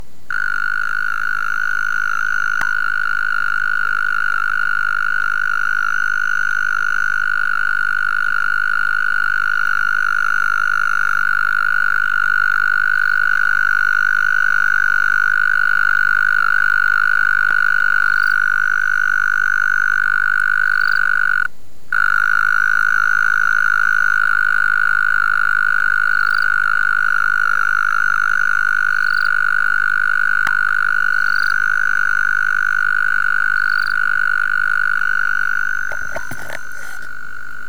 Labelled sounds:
European mole cricket (Gryllotalpa gryllotalpa)
- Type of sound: calling song
- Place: Casone del Partigiano, San Pietro in Casale, Metropolitan City of Bologna, Emilia-Romagna, Italy
- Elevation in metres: 10
- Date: 2018-05-29 23:30